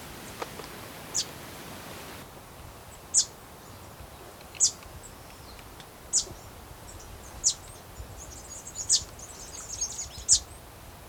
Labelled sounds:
Masked Flowerpiercer (Diglossa cyanea)